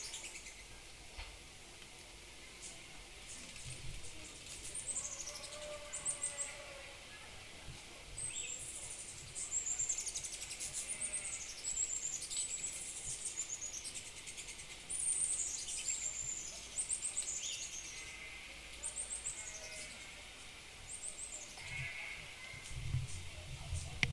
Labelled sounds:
Tyrian Metaltail (Metallura tyrianthina)
- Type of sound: song